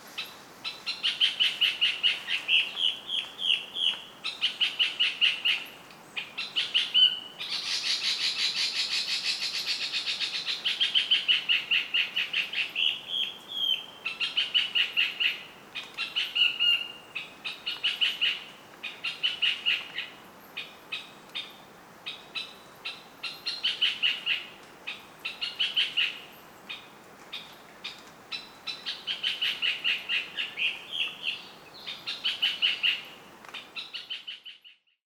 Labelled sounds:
Drongo Fantail (Chaetorhynchus papuensis)
- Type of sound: call